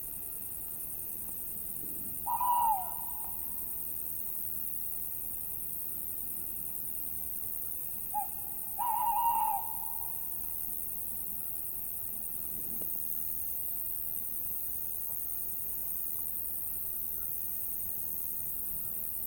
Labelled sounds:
Tawny Owl (Strix aluco)
- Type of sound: song
- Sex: male
- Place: Arbus, Pyrénées-Atlantiques, Nouvelle-Aquitaine, France
- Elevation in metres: 220
- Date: 2023-08-01 23:00